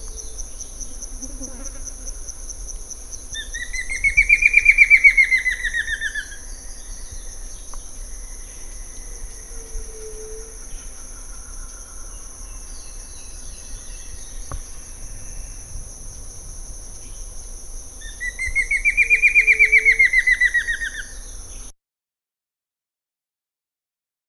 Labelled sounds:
Ivory-billed Woodcreeper (Xiphorhynchus flavigaster)
- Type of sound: song